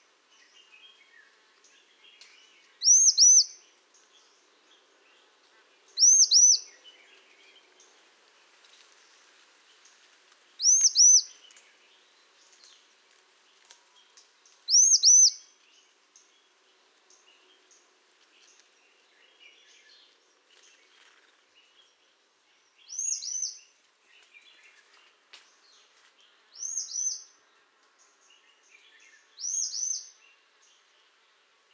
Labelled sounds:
Grey-chinned Minivet (Pericrocotus solaris)
- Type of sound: call